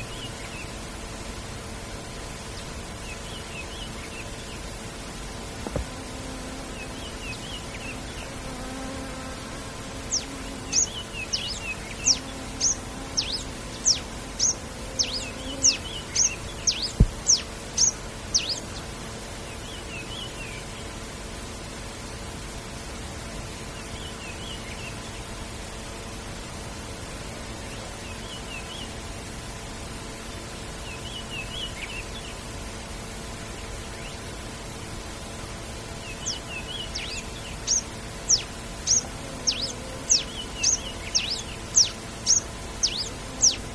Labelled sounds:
Rusty-browed Warbling Finch (Microspingus erythrophrys)
- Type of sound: dawn song